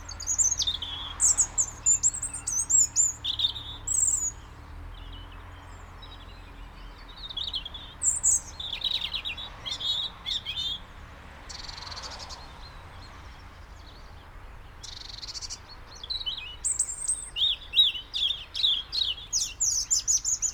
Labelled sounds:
European Robin (Erithacus rubecula)
- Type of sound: song